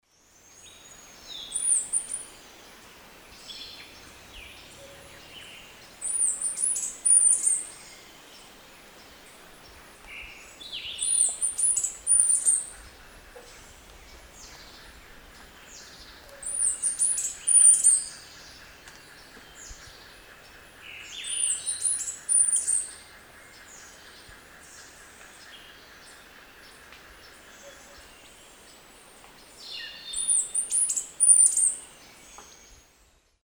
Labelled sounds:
Chestnut-capped Brushfinch (Arremon brunneinucha)
- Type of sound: song
- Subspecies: frontalis
- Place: Napo: 'Cabañas San Isidro', 1-2 km SW Cosanga, Ecuador
- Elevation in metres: 2050